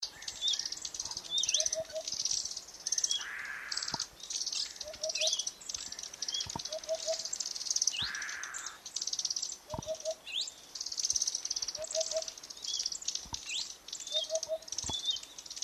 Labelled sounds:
Eurasian Hoopoe (Upupa epops)
- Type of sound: song
- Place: Khar Turan National Park (near Biyārjomand), Shahrud, Semnan, Iran
- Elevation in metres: 1100
- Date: 2019-04-29 08:30